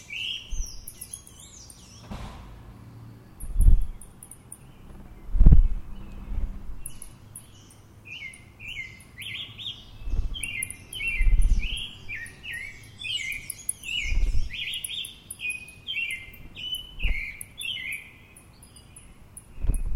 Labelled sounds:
Black-billed Thrush (Turdus ignobilis)
- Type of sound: dawn song